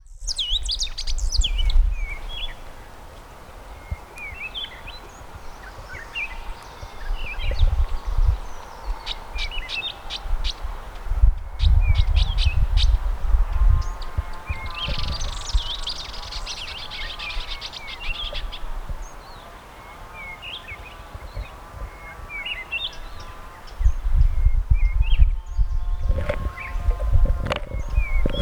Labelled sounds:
Bertram's Weaver (Ploceus bertrandi)
- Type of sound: song
- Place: Zomba, Zomba, Southern Region, Malawi
- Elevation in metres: 1600
- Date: 2015-09-19 09:00